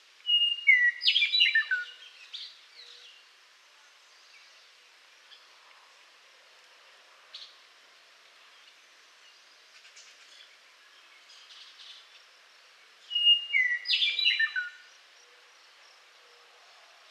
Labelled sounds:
Western Meadowlark (Sturnella neglecta)
- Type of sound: song